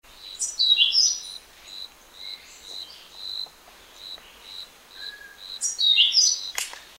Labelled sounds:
Orange-billed Nightingale-Thrush (Catharus aurantiirostris)
- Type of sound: song
- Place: Los Tarrales, Guatemala
- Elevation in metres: 1200
- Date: 2013-03-07 15:30
- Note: In mature forest next to the trail, probably same bird as XC126016 but closer